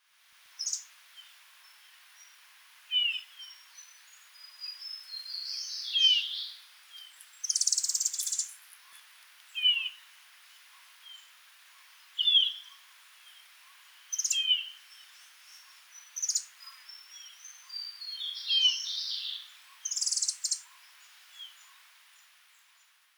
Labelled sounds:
Indochinese Fulvetta (Fulvetta danisi)
- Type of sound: call
- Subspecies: danisi
- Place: Phou Sam Soum, Xiangkhouang, Laos
- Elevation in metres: 2400
- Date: 2023-04-23 16:00